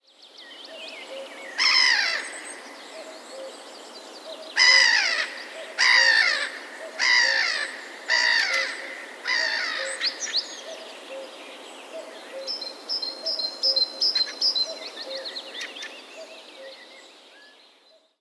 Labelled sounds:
Black-headed Gull (Chroicocephalus ridibundus)
- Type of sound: flight call
- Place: Ruotila, Kouvola, Kymenlaakso, Finland
- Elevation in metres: 40
- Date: 2017-05-25 06:12